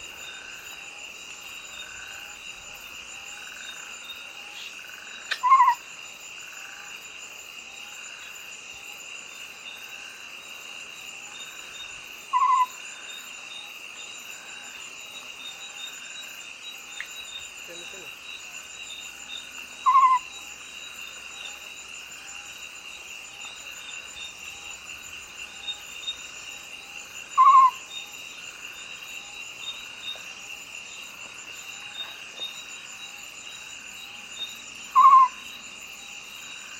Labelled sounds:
African Scops Owl (Otus senegalensis)
- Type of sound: song